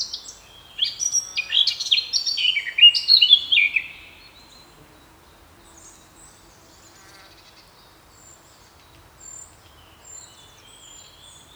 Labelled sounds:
Eurasian Blackcap (Sylvia atricapilla)
- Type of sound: song